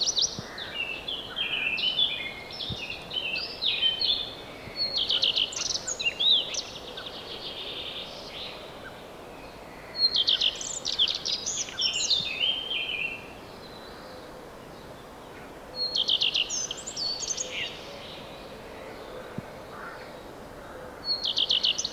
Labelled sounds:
Common Redstart (Phoenicurus phoenicurus)
- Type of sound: song